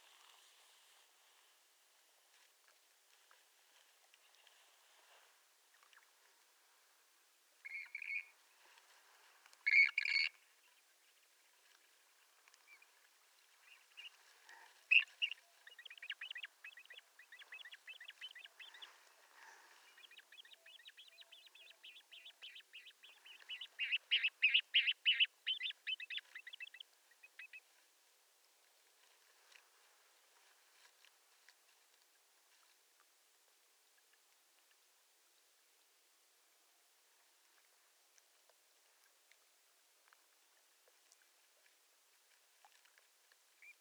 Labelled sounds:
Western Grebe (Aechmophorus occidentalis)